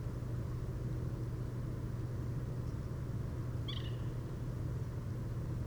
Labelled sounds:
Common Moorhen (Gallinula chloropus)
- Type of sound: nocturnal flight call
- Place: Saint-Junien, Haute-Vienne, Nouvelle-Aquitaine, France
- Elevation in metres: 220
- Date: 2024-03-13 23:38
- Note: Thank you for your help